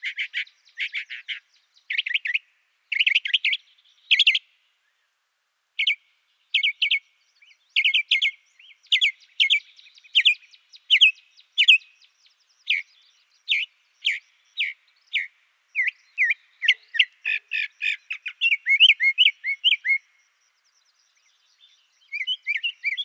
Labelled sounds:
Northern Mockingbird (Mimus polyglottos)
- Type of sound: song